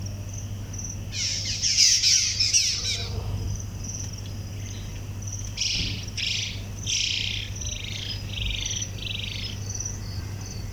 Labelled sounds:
Chestnut-bellied Starling (Lamprotornis pulcher)
- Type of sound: alarm call, call, song
- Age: adult
- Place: University Campus, Maiduguri, Borno, Nigeria
- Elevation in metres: 340
- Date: 2020-09-16 18:30
- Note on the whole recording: At the roost at dusk